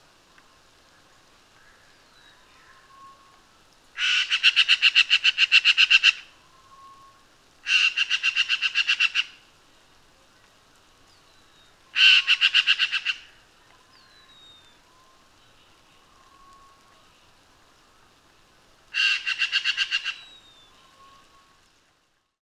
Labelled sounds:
Red-billed Blue Magpie (Urocissa erythroryncha)
- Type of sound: call